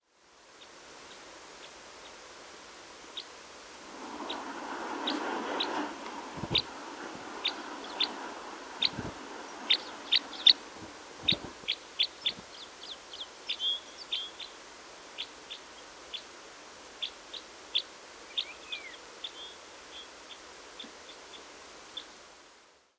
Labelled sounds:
Red Crossbill (Loxia curvirostra)
- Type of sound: flight call, song
- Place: Sandvika, Lierne, Trøndelag, Norway
- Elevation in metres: 480
- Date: 2021-10-22 13:20